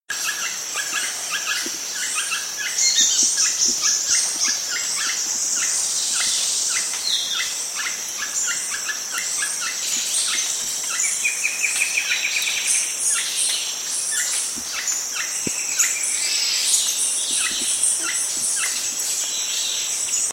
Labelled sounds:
Cinereous Antshrike (Thamnomanes caesius)
- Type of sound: call
- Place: Roura, Crique Saint-Georges, French Guiana
- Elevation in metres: 10
- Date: 2019-02-02 09:30